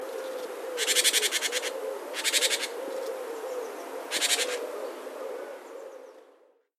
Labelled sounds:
Great Tit (Parus major)
- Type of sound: call
- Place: Monasteiro Lluc, Serra Tramuntana, Spain
- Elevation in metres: 480
- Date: 2017-03-11 17:00